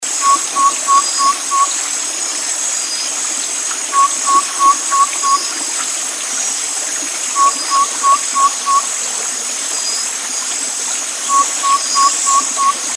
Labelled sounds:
White-spotted Flufftail (Sarothrura pulchra)
- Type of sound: song
- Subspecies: pulchra
- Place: Atewa Farmbush, Sagyimase, Ghana
- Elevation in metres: 300
- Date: 2010-03-05
- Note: from an overgown creek after playback of XC104302